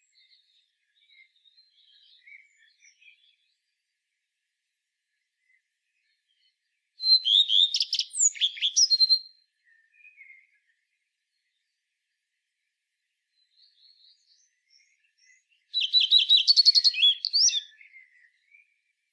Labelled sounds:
Common Redstart (Phoenicurus phoenicurus)
- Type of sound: song